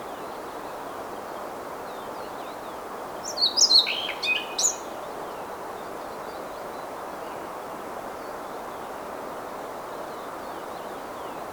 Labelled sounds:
Siberian Rubythroat (Calliope calliope)